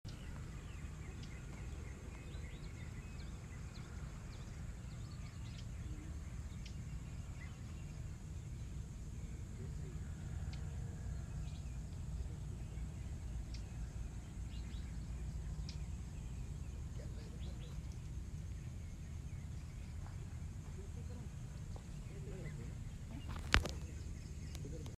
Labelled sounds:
Dusky Warbler (Phylloscopus fuscatus)
- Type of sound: call
- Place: South Andaman, Andaman and Nicobar Islands, India
- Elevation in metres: 10
- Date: 2020-02-08 16:00